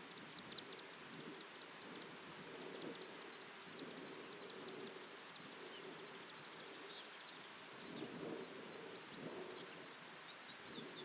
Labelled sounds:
Water Pipit (Anthus spinoletta)
- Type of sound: song